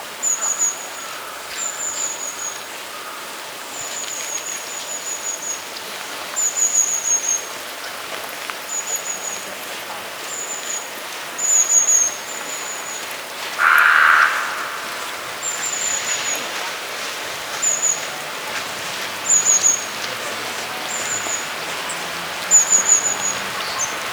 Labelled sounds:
Long-tailed Tit (Aegithalos caudatus)
- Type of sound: call
- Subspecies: caudatus
- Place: Maruyama Park, Sapporo, Hokkaido, Japan
- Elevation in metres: 30
- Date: 2023-12-20 14:00